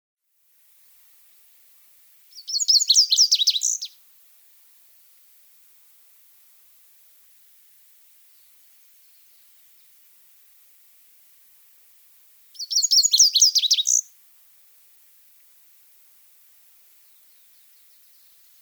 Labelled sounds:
Lazuli Bunting (Passerina amoena)
- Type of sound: song
- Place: Kitchen Creek Rd, south section, Cleveland National Forest, San Diego County, California, United States
- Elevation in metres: 1300
- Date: 2022-04-14 07:27